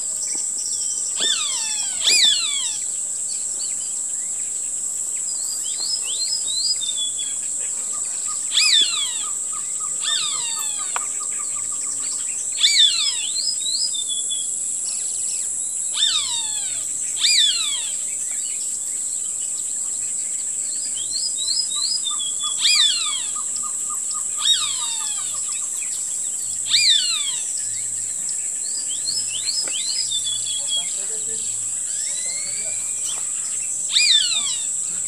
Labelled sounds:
Roadside Hawk (Rupornis magnirostris)
- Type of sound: call
- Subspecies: griseocauda
- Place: Changuinola, Changuinola, Provincia de Bocas del Toro, Panama
- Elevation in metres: 10
- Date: 2019-07-12 08:00